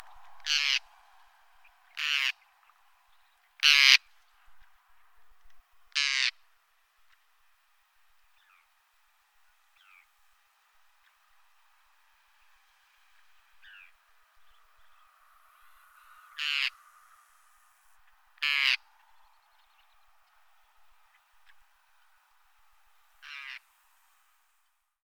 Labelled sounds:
Forster's Tern (Sterna forsteri)
- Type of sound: Calls, attacking calls, and clicks while in flight
- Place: Freezeout Lake WMA, Fairfield, Montana, United States
- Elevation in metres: 1645
- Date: 2008-06-23 16:53
- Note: All calls were made in flight. The louder calls were aimed directly at the recordist, though I was standing on a busy public highway. Road noise filtered out